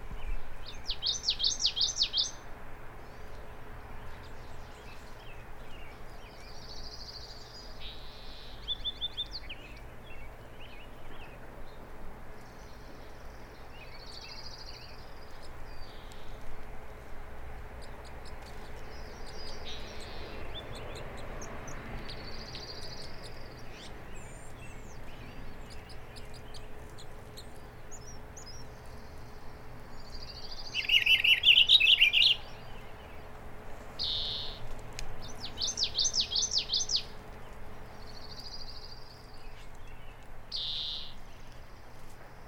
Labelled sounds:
Common Yellowthroat (Geothlypis trichas)
- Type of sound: song